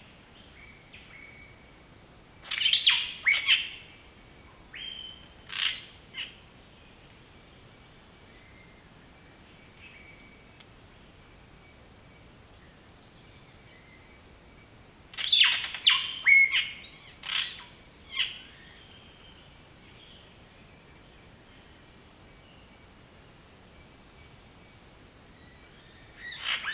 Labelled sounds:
Tooth-billed Bowerbird (Scenopoeetes dentirostris)
- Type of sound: song